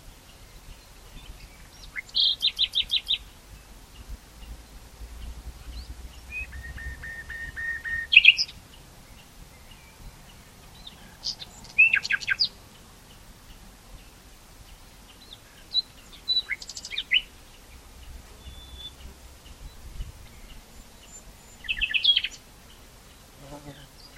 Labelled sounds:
Common Nightingale (Luscinia megarhynchos)
- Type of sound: song